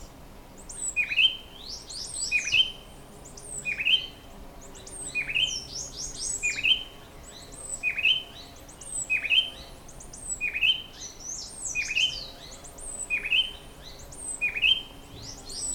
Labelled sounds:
Grey-breasted Wood Wren (Henicorhina leucophrys)